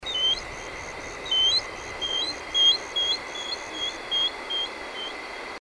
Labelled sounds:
Great Stone-curlew (Esacus recurvirostris)
- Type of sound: call, flight call
- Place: Kameng River, India
- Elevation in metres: 100
- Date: 2012-11-26 19:00
- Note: Bird not seen flushing from the other side of the river and flying up river away from us